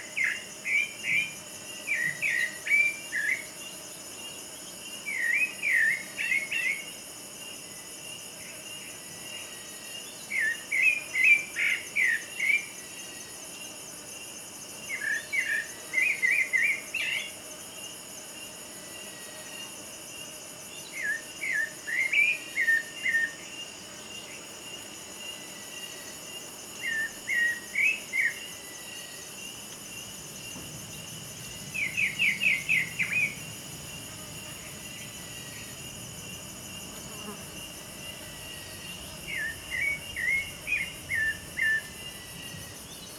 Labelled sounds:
Pale-breasted Thrush (Turdus leucomelas)
- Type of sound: song